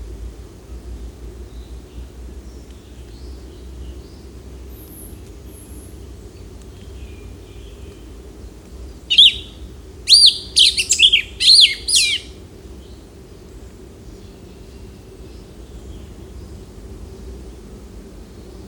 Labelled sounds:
Yellow-legged Thrush (Turdus flavipes)
- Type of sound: song